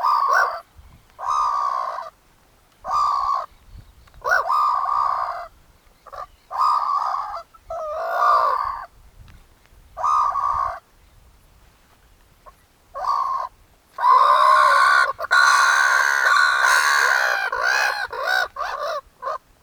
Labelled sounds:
Black-headed Gull (Chroicocephalus ridibundus)